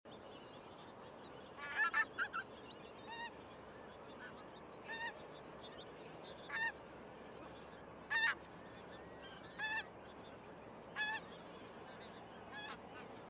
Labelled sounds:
Pink-footed Goose (Anser brachyrhynchus)
- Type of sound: alarm call, call, flight call
- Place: Easter Dalziel, Highland Council, Scotland, United Kingdom
- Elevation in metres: 10
- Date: 2020-12-23 13:02